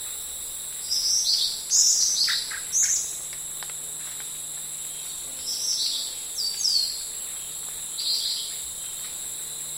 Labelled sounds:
Black-winged Flycatcher-shrike (Hemipus hirundinaceus)
- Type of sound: song
- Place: Borneo Nature Lodge, Kota Kinabatangan, Sabah, Borneo, Malaysia
- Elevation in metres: 10
- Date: 2013-08-22 12:30